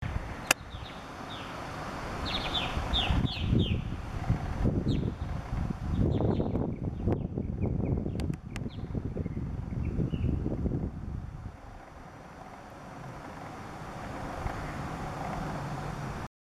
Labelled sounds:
Purple Martin (Progne subis)
- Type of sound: song
- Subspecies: arboricola
- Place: Colorado (near Somerset), Gunnison County, Colorado, United States
- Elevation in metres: 2500
- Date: 2017-05-26 12:00